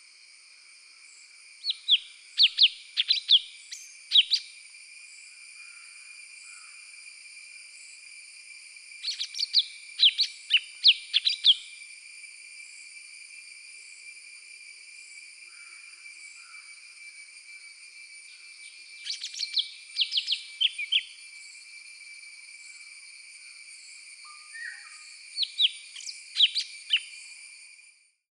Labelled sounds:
Golden-fronted Leafbird (Chloropsis aurifrons)
- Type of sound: song